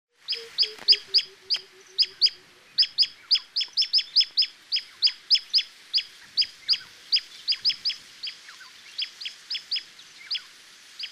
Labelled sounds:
Little Bee-eater (Merops pusillus)
- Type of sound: call
- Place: Kombo South, West Coast Region, Gambia
- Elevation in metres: 10
- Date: 2018-06-27 09:00